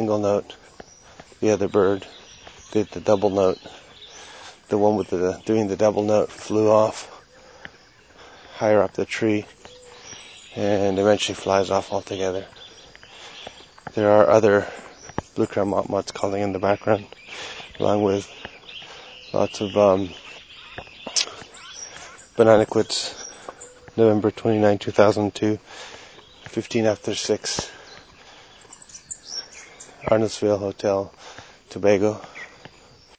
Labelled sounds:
Trinidad Motmot (Momotus bahamensis)
- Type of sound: call